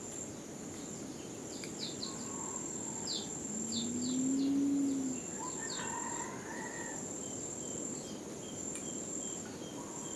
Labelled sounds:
Pacific Imperial Pigeon (Ducula pacifica)
- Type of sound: call